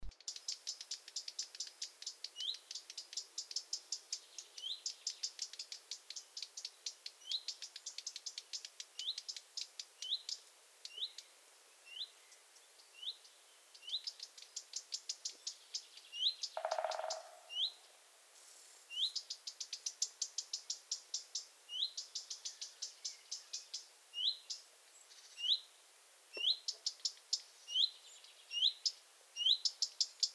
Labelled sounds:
Common Redstart (Phoenicurus phoenicurus)
- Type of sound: call
- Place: Kampina, Boxtel, Netherlands
- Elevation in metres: 15
- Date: 2009-06-12 20:00
- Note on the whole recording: First 2-3 birds adult and juveniles, in th end only adult calling